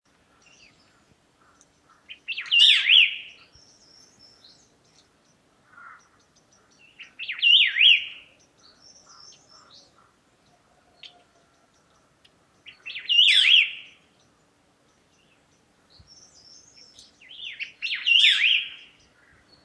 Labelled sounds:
Variegated Laughingthrush (Trochalopteron variegatum)
- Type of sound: call
- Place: Sarahan, Shimla, Himachal Pradesh, India
- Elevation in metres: 2200
- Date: 2016-10-14 06:30